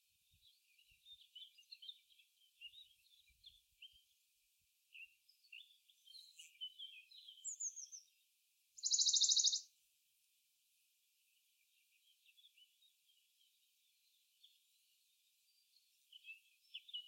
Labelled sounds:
Western Bonelli's Warbler (Phylloscopus bonelli)
- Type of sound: song